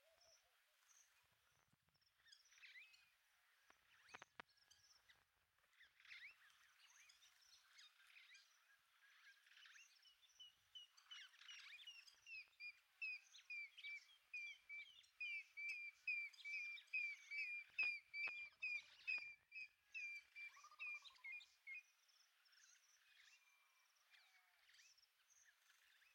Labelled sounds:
African Grey Hornbill (Lophoceros nasutus)
- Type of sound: song